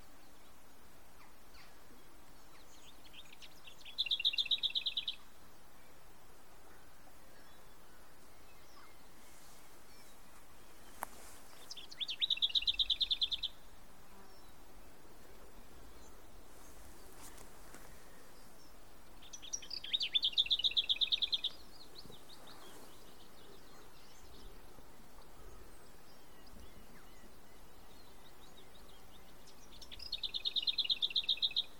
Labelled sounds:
Lesser Whitethroat (Curruca curruca)
- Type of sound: song